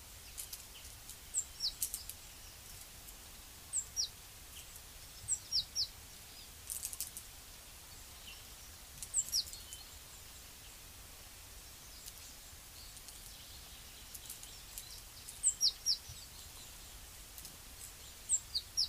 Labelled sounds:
Great Tit (Parus major)
- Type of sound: call